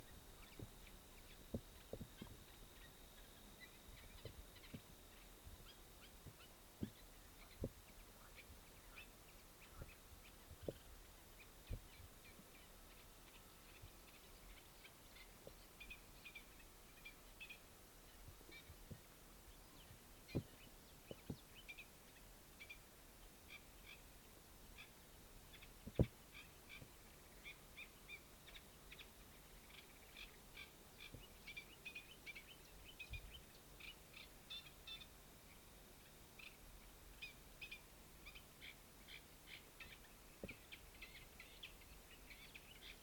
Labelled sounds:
Eurasian Reed Warbler (Acrocephalus scirpaceus)
- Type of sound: song
- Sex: male
- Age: adult
- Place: Arrondissement d'Abbeville (near Noyelles-sur-Mer), Somme, Hauts-de-France, France
- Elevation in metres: 0
- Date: 2021-06-07 01:40